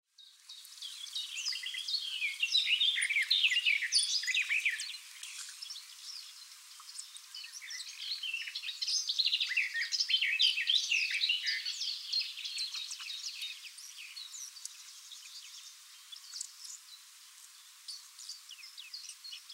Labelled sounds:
Garden Warbler (Sylvia borin)
- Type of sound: song
- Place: Lümanda vald, Saaremaa, Estonia
- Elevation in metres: 0
- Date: 2017-06-08 12:45